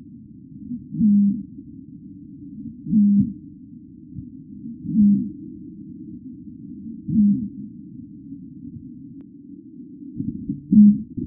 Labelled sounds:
Eurasian Bittern (Botaurus stellaris)
- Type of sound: song